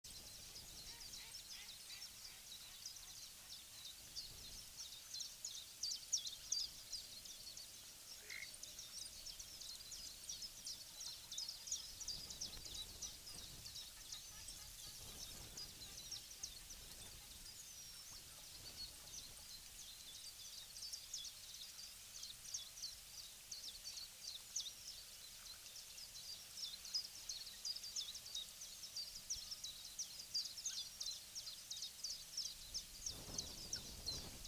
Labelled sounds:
Common Chiffchaff (Phylloscopus collybita)
- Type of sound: call, song
- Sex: female, male
- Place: brazo del este, sevilla, andalucía, Spain
- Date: 2016-01-22
- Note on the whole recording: Parte 2 de 2. Songscape de mosquitero. En esta zona hay una gran invernada de pájaros de esta especie. El ecosistema consiste en una serie de campos de arroz irrigados por acequias y canales que forman meandros y charcas y tienen gran cantidad de vegetación riparia. Es en estos últimos donde se encuentra la mayor cantidad de especies de aves. También hay algunos valdíos y almajares